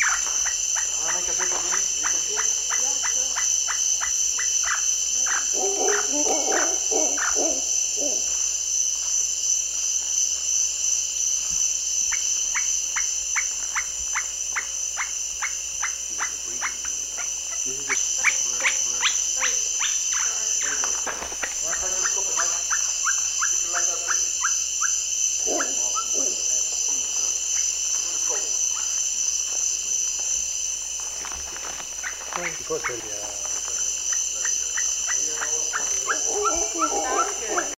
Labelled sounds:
Ferruginous Pygmy Owl (Glaucidium brasilianum)